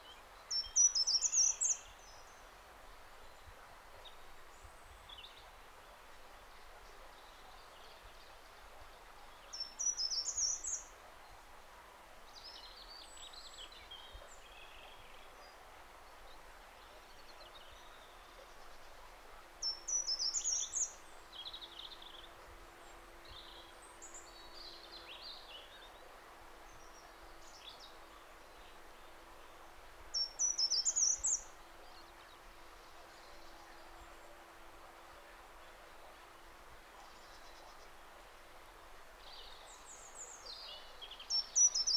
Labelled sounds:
Short-toed Treecreeper (Certhia brachydactyla)
- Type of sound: call